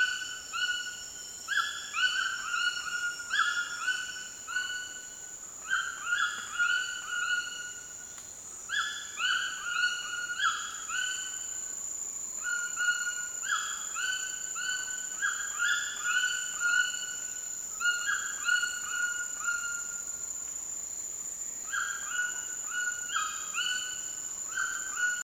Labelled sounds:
White-throated Toucan (Ramphastos tucanus)
- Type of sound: song